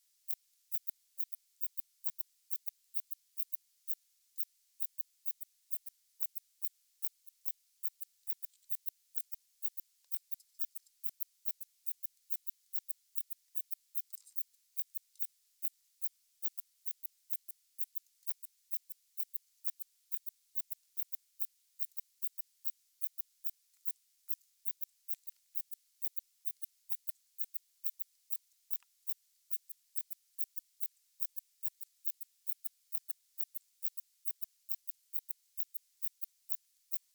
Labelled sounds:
Sickle-bearing Bush-cricket (Phaneroptera falcata)